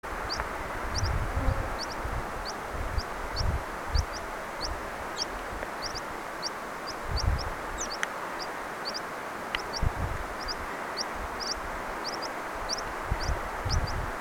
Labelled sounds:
Buff-bellied Pipit (Anthus rubescens)
- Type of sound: alarm call, flight call
- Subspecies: japonicus
- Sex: female, male
- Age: adult
- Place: Momskiy Natsional'nyy Ulus, Sakha Republic, Russian Federation
- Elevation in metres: 1200
- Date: 2021-07-01 08:00